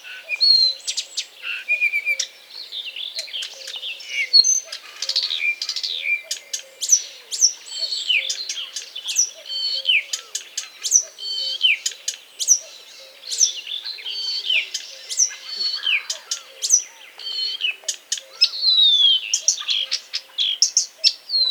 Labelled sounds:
Blyth's Reed Warbler (Acrocephalus dumetorum)
- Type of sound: song